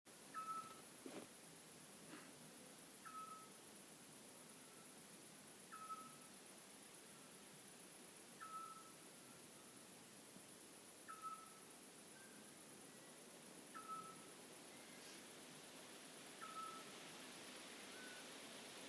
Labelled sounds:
Eurasian Scops Owl (Otus scops)
- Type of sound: call
- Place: Saint-Georges-d'Oléron, Charente-Maritime, Poitou-Charentes, France
- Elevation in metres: 10
- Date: 2014-07-10 00:30
- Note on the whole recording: The call is a regular "toot" which went on for some time before moving nearer or further away. I managed to record about a minute of it. We heard this call quite a few times while camping in Boyardville. The campsite was a wooded area with a mixture of conifers and deciduous trees. We only ever heard it at night. The recording is very quiet unfortunately but towards the end you can just about hear another bird which seems to be answering it